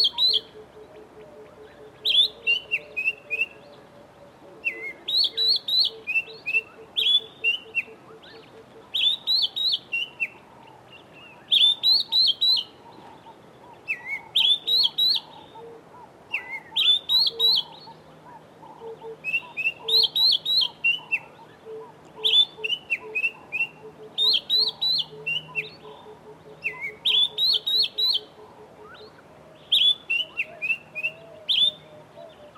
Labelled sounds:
White-browed Scrub Robin (Cercotrichas leucophrys)
- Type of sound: song